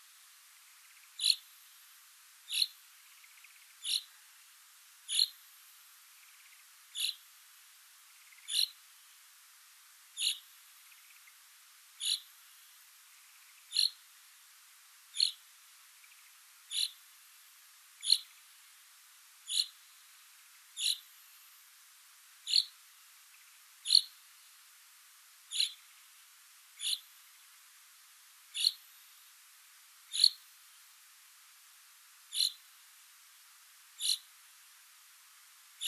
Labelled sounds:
Common Chaffinch (Fringilla coelebs)
- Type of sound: call